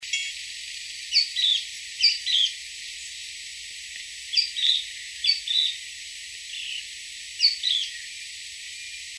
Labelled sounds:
Sooty-fronted Spinetail (Synallaxis frontalis)
- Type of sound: song
- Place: Sorocaba, SP, Brazil
- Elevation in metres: 622
- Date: 2009-05-30 9:30